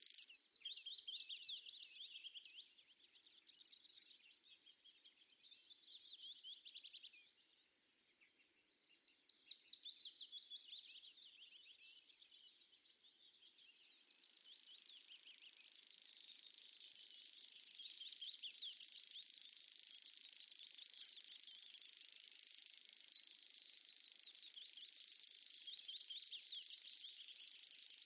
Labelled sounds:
Common Grasshopper Warbler (Locustella naevia)
- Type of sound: song